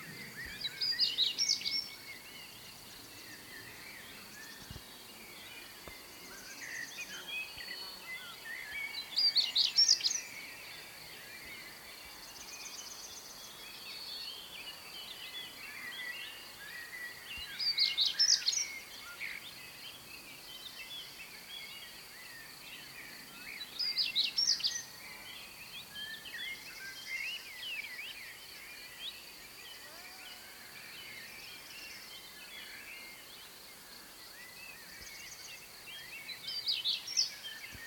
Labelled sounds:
European Stonechat (Saxicola rubicola)
- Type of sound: song
- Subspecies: rubicola
- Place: Arrondissement de Mulhouse (near Liebenswiller), Haut-Rhin, Grand Est, France
- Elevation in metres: 380
- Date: 2022-05-15 20:05